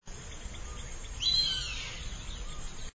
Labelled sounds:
Yellow-headed Caracara (Milvago chimachima)
- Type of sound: call
- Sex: female, male
- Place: Yacuma, Beni Department, Bolivia
- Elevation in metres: 190
- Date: 1998-10-04 07:00
- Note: Call of one bird of unknown sex, perched low near a marsh